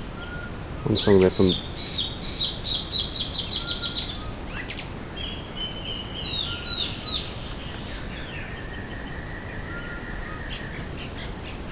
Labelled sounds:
Striated Antbird (Drymophila devillei)
- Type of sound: song